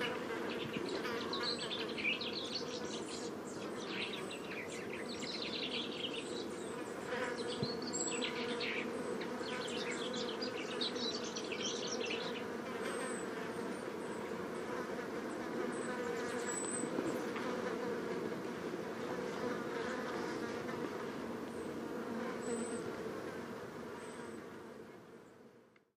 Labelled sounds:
Common Chaffinch (Fringilla coelebs)
- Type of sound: subsong